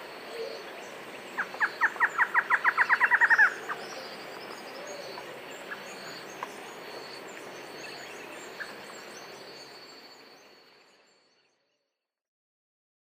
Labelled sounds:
Bar-crested Antshrike (Thamnophilus multistriatus)
- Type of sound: song